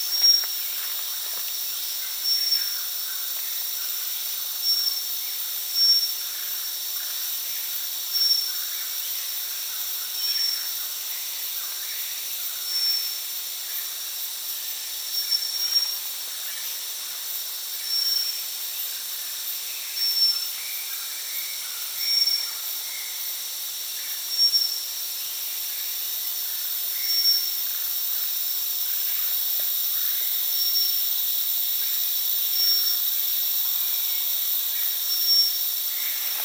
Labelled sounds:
White-crowned Forktail (Enicurus leschenaulti)
- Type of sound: call